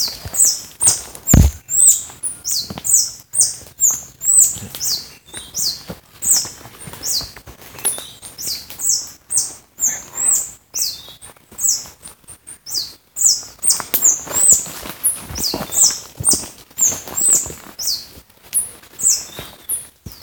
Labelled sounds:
Perija Brushfinch (Arremon perijanus)
- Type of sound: song
- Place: Manaure, Cesar, Colombia
- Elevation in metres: 1700
- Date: 2016-10-25 07:22
- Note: In edge of shaded coffee plantation